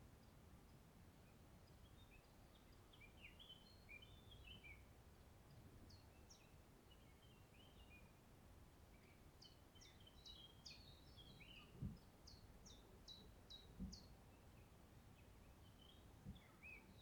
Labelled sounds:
Common Chiffchaff (Phylloscopus collybita)